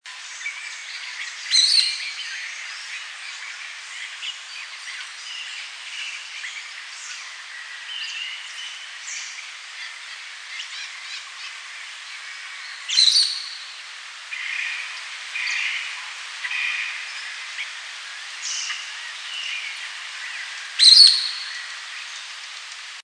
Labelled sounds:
Cuban Parakeet (Psittacara euops)
- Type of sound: call
- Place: Finca La Belen, Camaguey, Cuba
- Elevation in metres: 120
- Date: 2011-04-07 09:30